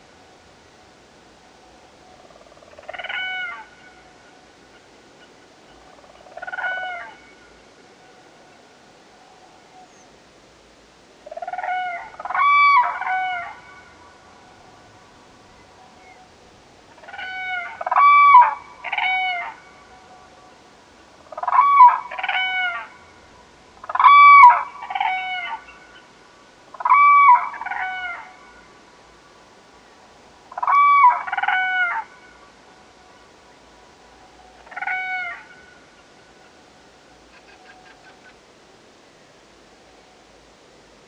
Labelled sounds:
Common Crane (Grus grus)